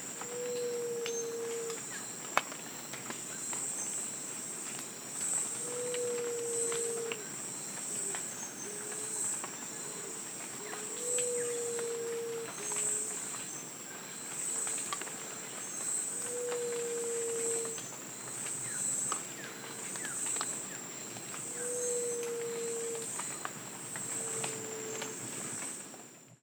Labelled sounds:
Grey-chested Dove (Leptotila cassinii)
- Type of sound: song